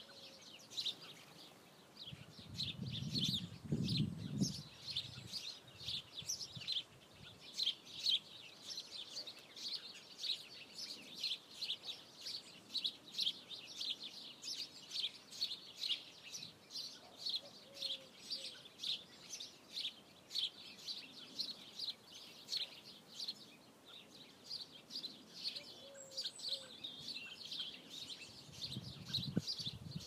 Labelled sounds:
House Sparrow (Passer domesticus)